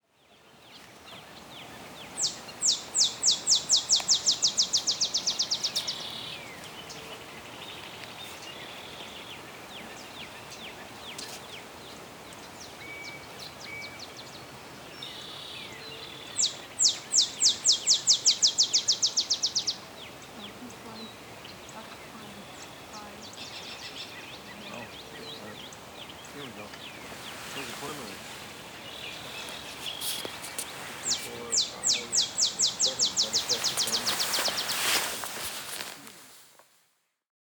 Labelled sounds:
Olive Sparrow (Arremonops rufivirgatus)
- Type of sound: song
- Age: adult
- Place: Salineno Wildlife Preserve, Starr County, Texas, United States
- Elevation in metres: 60
- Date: 2022-02-22 7:23
- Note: natural vocalization from a thorny shrub eye level